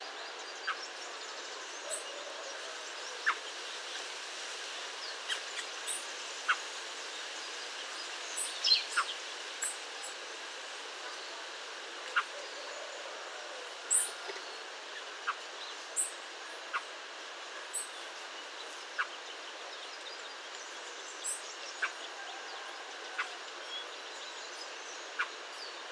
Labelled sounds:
Blue Mockingbird (Melanotis caerulescens)
- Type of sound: call
- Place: Totontepec Villa de Morelos, Totontepec Villa de Morelos, Oaxaca, Mexico
- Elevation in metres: 1800
- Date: 2022-09-05 10:51